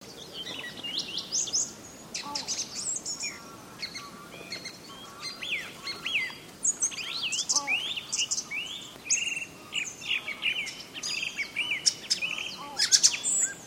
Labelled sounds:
Eurasian Bittern (Botaurus stellaris)
- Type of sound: flight call
- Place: Kostrzyneckie Rozlewisko, gryfiński, Województwo zachodniopomorskie, Poland
- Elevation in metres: 0
- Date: 2019-03-23 18:30